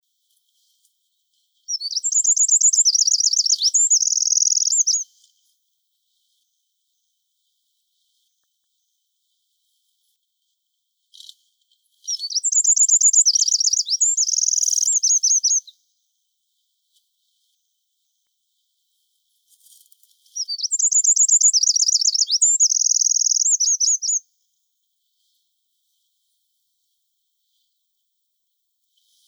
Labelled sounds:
Eurasian Wren (Troglodytes troglodytes)
- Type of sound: song
- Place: Balang Shan Road, Wolong, Sichuan, China
- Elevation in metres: 3600
- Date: 2020-05-01 07:00